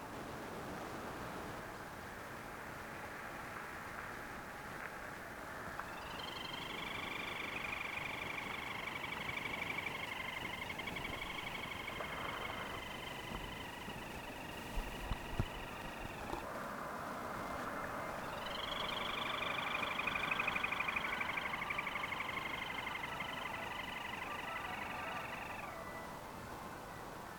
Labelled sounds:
Black-banded Crake (Laterallus fasciatus)
- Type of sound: song
- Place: Maynas, Loreto, carretera Iquitos Nauta, Peru
- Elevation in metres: 120
- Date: 2019-01-22 10:30
- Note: Se escuchó y grabó a la especie al borde de la carretera Iquitos Nauta